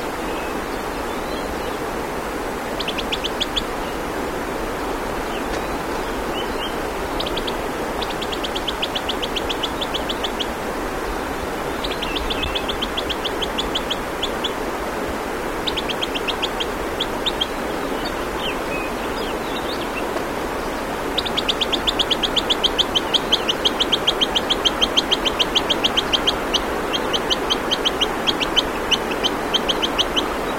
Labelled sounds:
White-throated Tyrannulet (Mecocerculus leucophrys)
- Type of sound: call